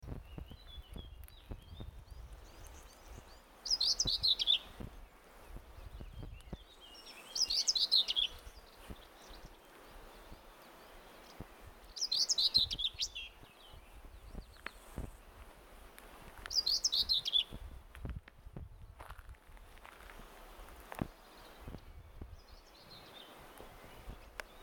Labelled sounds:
Common Whitethroat (Curruca communis)
- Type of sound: song
- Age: adult
- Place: Sierra de Béjar (near Candelario), Salamanca, Castilla y León, Spain
- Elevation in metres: 1240
- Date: 2017-05-04 11:00